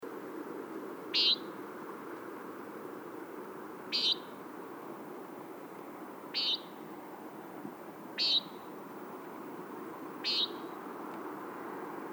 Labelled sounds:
Common Nighthawk (Chordeiles minor)
- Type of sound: call
- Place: Gooseberry Road, Sevier County, Utah, United States
- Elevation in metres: 1900
- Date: 2016-08-09 06:12
- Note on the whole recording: (using terminology from Pieplow 2017): many peent calls as two birds flew overhead, several distant 'fooms'